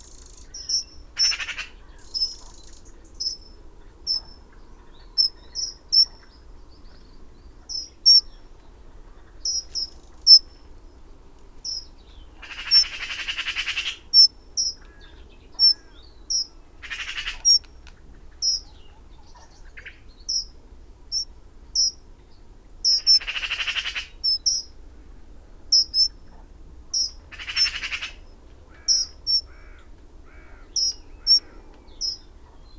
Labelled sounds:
Dunnock (Prunella modularis)
- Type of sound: call